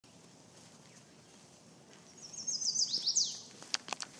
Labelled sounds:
Chestnut-sided Warbler (Setophaga pensylvanica)
- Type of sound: Accented Song, song
- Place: Ottawa, Ottawa Division, Ontario, Canada
- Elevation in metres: 80
- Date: 2016-06-19 07:30